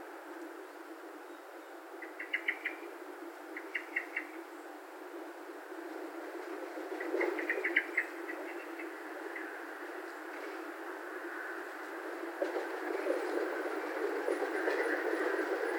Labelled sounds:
Common Blackbird (Turdus merula)
- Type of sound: call